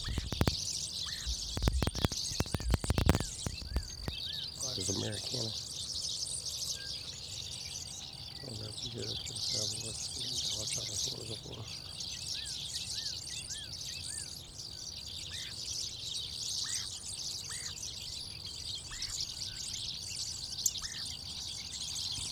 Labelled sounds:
Dickcissel (Spiza americana)
- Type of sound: song